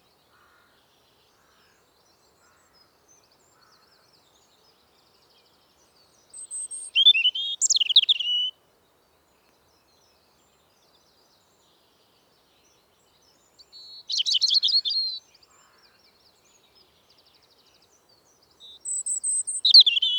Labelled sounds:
European Robin (Erithacus rubecula)
- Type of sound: song